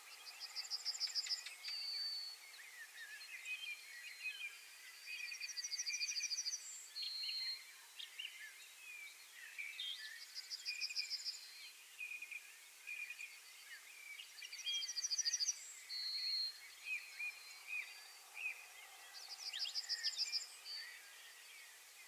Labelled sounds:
Yellowhammer (Emberiza citrinella)
- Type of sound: song